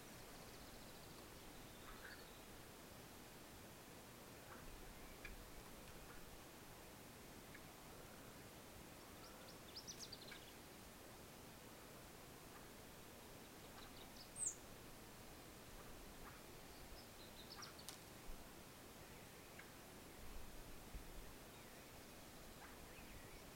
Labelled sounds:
Yemen Thrush (Turdus menachensis)